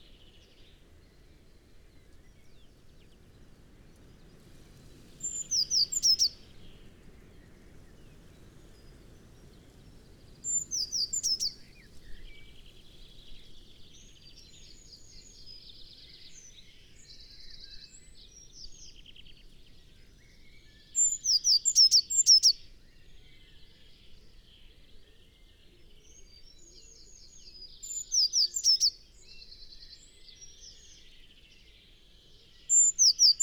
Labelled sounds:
Eurasian Blue Tit (Cyanistes caeruleus)
- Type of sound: song